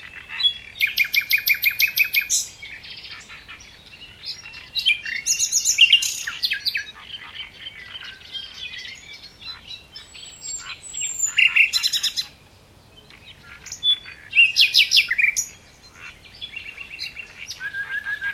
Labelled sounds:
Common Nightingale (Luscinia megarhynchos)
- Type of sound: song